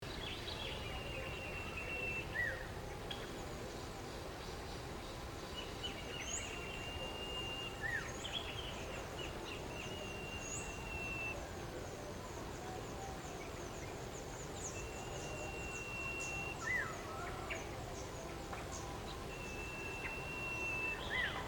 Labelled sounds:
Common Iora (Aegithina tiphia)
- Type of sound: song
- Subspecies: scapularis
- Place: Sawangan, Bali, Indonesia
- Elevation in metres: 60
- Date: 2012-10-21 15:00